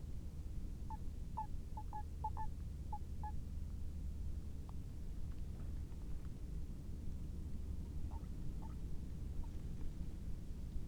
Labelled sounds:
Common Toad (Bufo bufo)
- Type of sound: advertisement call